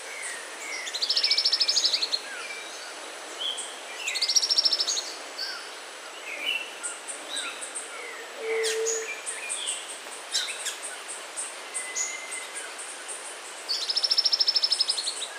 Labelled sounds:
Blue-crowned Manakin (Lepidothrix coronata)
- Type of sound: call
- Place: Rio Claro reserve, San Francisco, Antioquia, Colombia
- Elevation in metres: 320
- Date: 2018-07-10 09:00